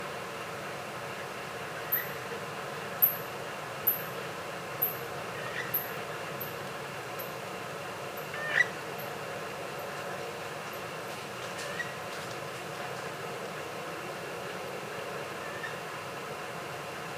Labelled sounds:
Western Swamphen (Porphyrio porphyrio)
- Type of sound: nocturnal flight call
- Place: Montpellier, Hérault, Occitanie, France
- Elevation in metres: 40
- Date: 2022-05-16 00:08